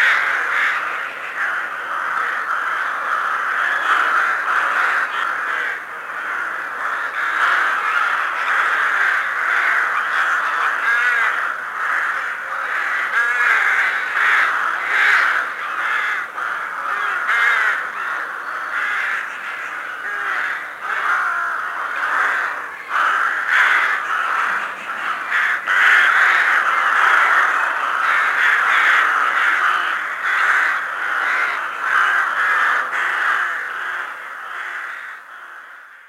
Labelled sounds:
Rook (Corvus frugilegus)
- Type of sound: call